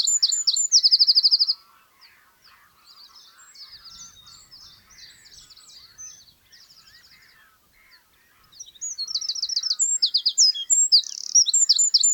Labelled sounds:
Eurasian Wren (Troglodytes troglodytes)
- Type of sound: song